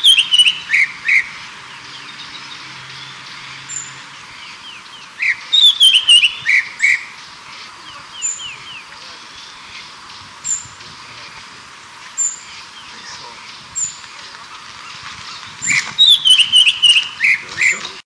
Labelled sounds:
White-throated Robin-Chat (Cossypha humeralis)
- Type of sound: song
- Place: Kruger National Park, South Africa
- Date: 2004-03-14